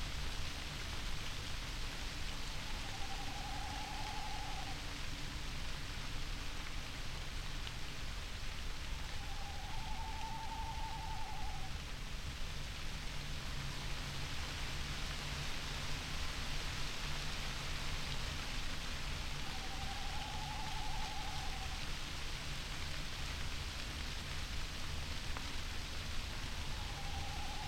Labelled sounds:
Tawny Owl (Strix aluco)
- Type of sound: call